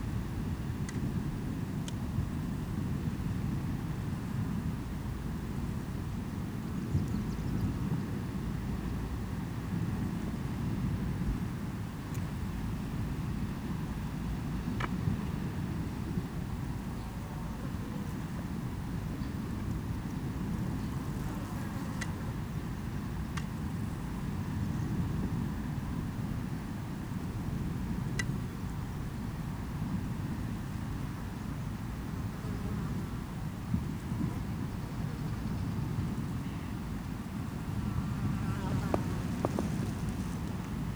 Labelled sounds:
Italian Dune Grasshopper (Omocestus uvarovi)
- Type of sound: calling song